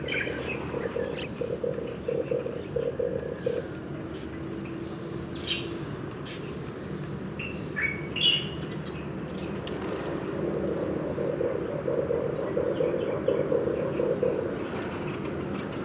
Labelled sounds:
Red Collared Dove (Streptopelia tranquebarica)
- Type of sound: song
- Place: Jiadong Township, Taiwan
- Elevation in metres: 10
- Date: 2020-10-04 06:00